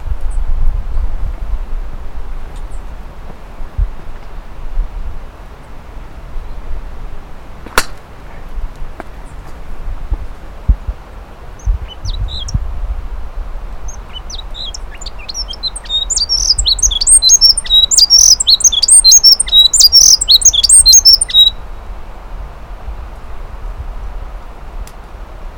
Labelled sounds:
Timberline Wren (Thryorchilus browni)
- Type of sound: song